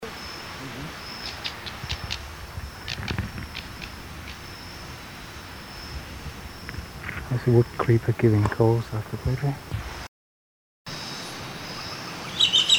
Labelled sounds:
Strong-billed Woodcreeper (Xiphocolaptes promeropirhynchus)
- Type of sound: call, song
- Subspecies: orenocensis
- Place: Zamora-Chinchipe: 'Cabañas Yankuam' 2 km S Las Orchideas, Nangaritza Valley, Ecuador
- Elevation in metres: 887
- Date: 2010-08-08 18:45
- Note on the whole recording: Excited bird. Humid forest